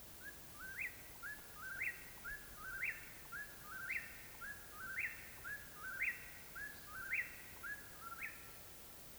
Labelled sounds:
Eastern Whip-poor-will (Antrostomus vociferus)
- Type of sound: song
- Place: Norfolk (near Ungers Corner), Haldimand County, Ontario, Canada
- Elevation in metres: 220
- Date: 2023-05-22 22:00